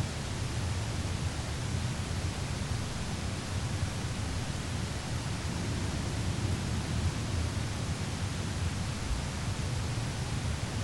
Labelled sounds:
Eurasian Whimbrel (Numenius phaeopus)
- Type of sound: nocturnal flight call